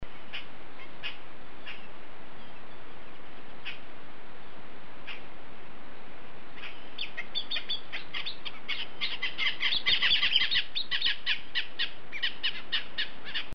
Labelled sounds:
Colombian Mountain Grackle (Macroagelaius subalaris)
- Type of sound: song
- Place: Soata (Reserva de Aves para Amazilia castaneiventris y Macroagelaius), Colombia
- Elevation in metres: 2100
- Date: 2010-11-17 08:00